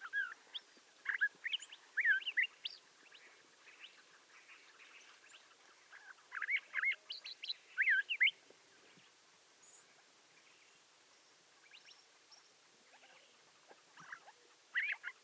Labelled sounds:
Curve-billed Thrasher (Toxostoma curvirostre)